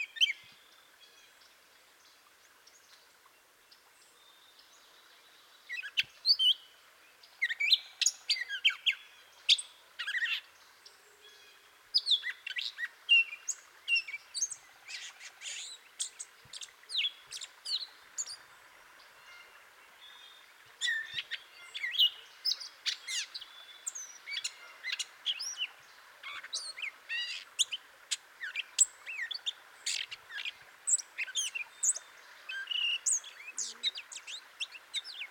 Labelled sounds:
Grey Catbird (Dumetella carolinensis)
- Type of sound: song